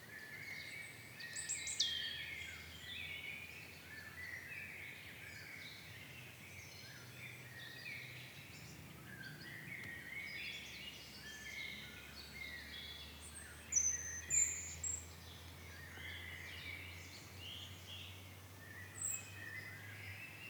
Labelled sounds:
European Robin (Erithacus rubecula)
- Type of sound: song